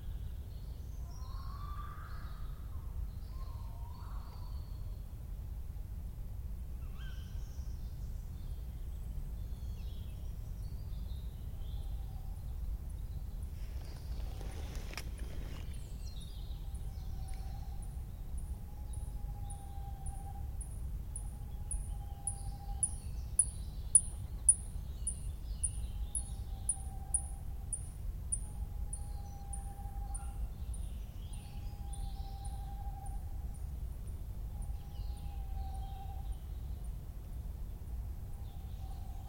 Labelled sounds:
Tawny Owl (Strix aluco)